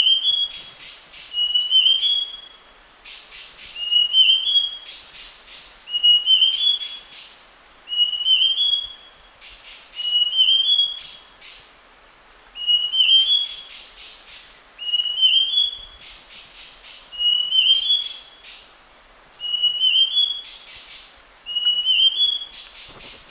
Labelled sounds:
Large Niltava (Niltava grandis)